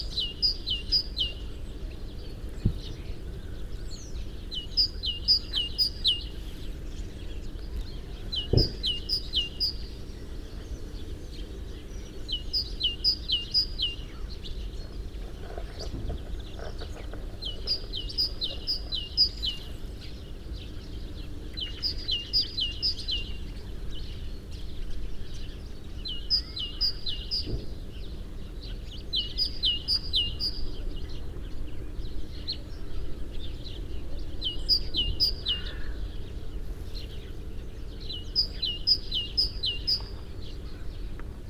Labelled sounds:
Great Tit (Parus major)
- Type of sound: call
- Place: Ryedale District (near Helperthorpe), North Yorkshire, England, United Kingdom
- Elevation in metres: 80
- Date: 2018-01-19 08:25